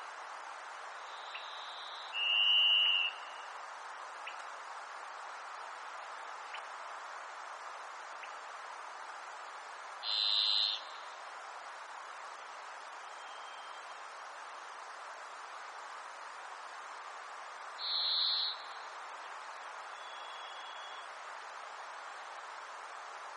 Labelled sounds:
Varied Thrush (Ixoreus naevius)
- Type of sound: song